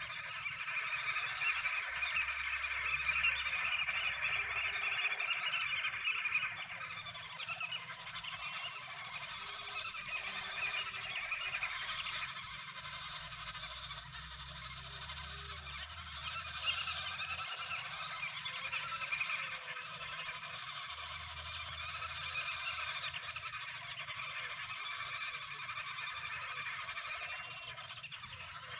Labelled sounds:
Green Wood Hoopoe (Phoeniculus purpureus)
- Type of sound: call